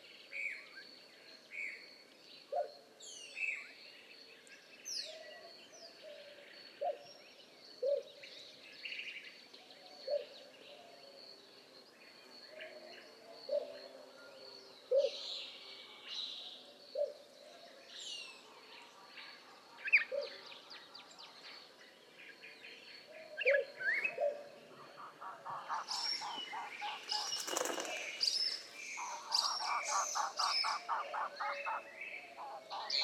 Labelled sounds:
Russet-crowned Motmot (Momotus mexicanus)
- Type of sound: call